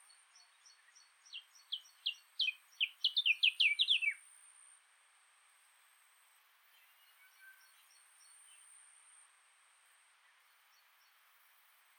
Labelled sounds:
Moustached Grass Warbler (Melocichla mentalis)
- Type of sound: song
- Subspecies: mentalis
- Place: Valley NE of Coyah, Guinea
- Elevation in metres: 110
- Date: 2016-09-04 09:30